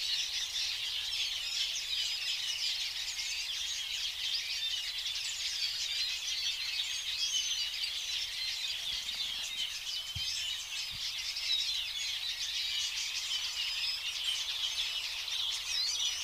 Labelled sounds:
Common Linnet (Linaria cannabina)